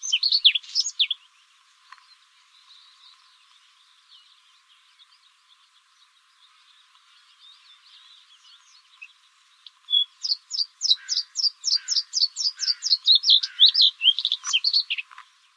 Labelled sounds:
Bluethroat (Luscinia svecica)
- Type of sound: song